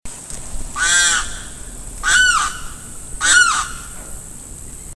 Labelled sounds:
Limpkin (Aramus guarauna)
- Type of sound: call
- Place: Venice, Sarasota County, Florida, United States
- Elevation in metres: 10
- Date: 2018-06-15 16:00